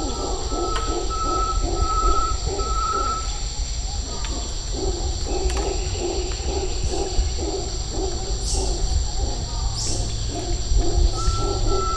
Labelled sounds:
Great Tinamou (Tinamus major)
- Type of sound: song